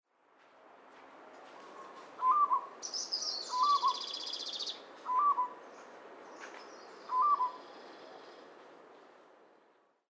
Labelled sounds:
Peaceful Dove (Geopelia placida)
- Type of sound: song
- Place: Port Douglas, Queensland, Australia
- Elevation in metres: 10
- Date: 2015-08-17 06:00